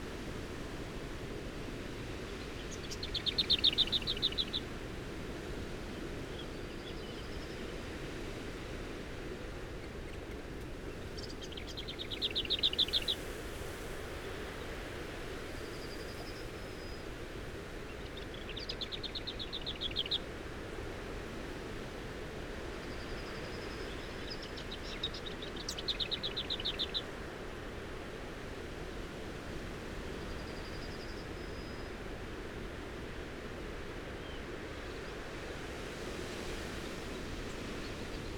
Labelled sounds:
Lesser Whitethroat (Curruca curruca)
- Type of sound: song
- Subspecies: curruca
- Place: Ryedale District (near Helperthorpe), North Yorkshire, England, United Kingdom
- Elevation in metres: 80
- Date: 2020-05-23 08:01